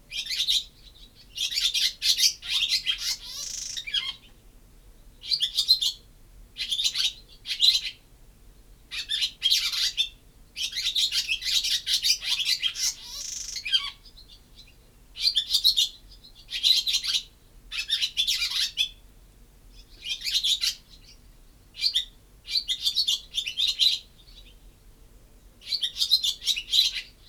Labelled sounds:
Barn Swallow (Hirundo rustica)
- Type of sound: call